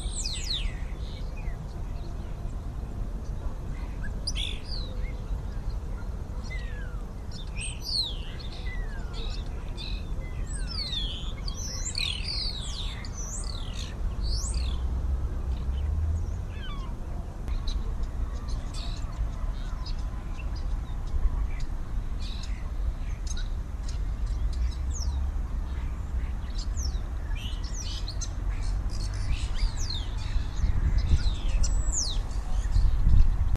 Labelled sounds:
Spotless Starling (Sturnus unicolor)
- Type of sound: song